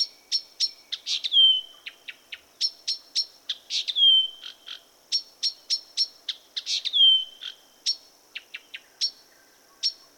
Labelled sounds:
Blyth's Reed Warbler (Acrocephalus dumetorum)